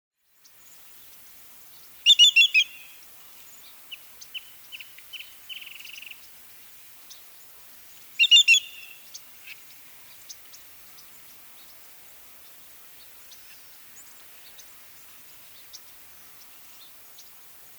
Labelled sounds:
Greater Yellowlegs (Tringa melanoleuca)
- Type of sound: call, flight call
- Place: Monument Rd and nearby trails, Tijuana River Valley, San Diego, California, United States
- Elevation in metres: 10
- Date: 2021-12-12 08:41
- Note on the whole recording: flight at end of recording